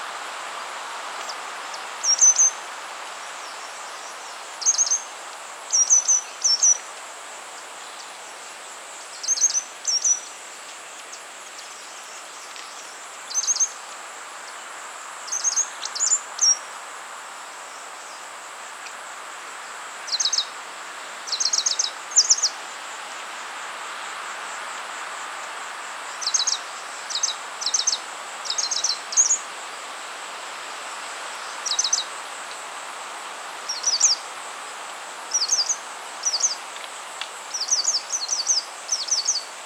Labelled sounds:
Fire-capped Tit (Cephalopyrus flammiceps)